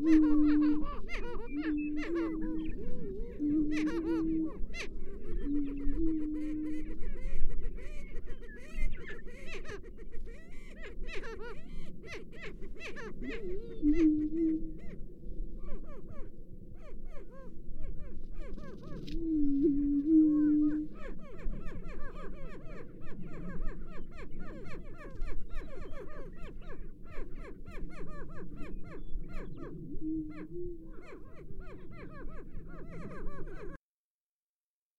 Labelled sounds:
Greater Prairie Chicken (Tympanuchus cupido)
- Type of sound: display